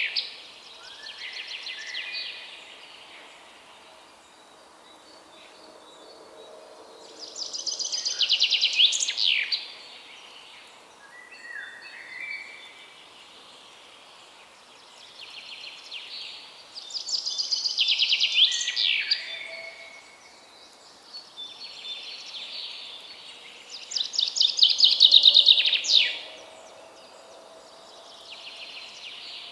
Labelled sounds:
Common Chaffinch (Fringilla coelebs)
- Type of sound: song